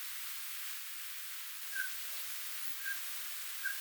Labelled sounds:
Common Scoter (Melanitta nigra)
- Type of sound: nocturnal flight call
- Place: Ireland (near Glanmire), Cork, County Cork, Ireland
- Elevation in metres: 20
- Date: 2020-04-23 23:30
- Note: Recorded with Samsung Note 3 placed in large bowl and left out overnight. Recording normalized with high pass filter and noise reduction added in Audacity